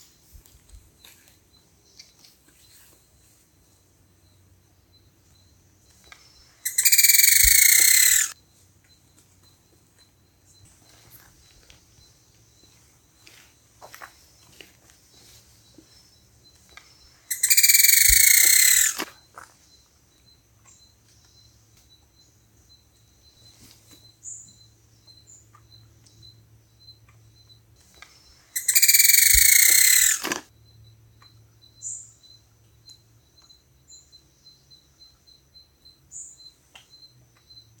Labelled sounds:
Sepia-capped Flycatcher (Leptopogon amaurocephalus)
- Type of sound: call
- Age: adult
- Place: Near Lake Arenal, Alajuela, Costa Rica
- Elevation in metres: 600
- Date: 2022-01-16 10:30